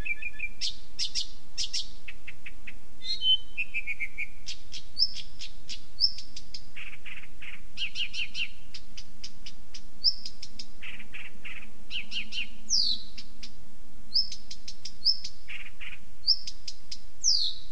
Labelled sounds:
Blyth's Reed Warbler (Acrocephalus dumetorum)
- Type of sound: song